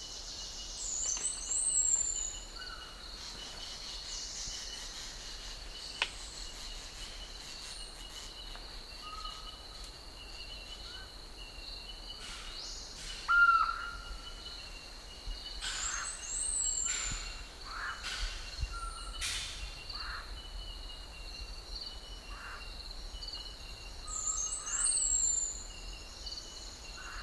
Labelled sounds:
Sao Tome Scops Owl (Otus hartlaubi)
- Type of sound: song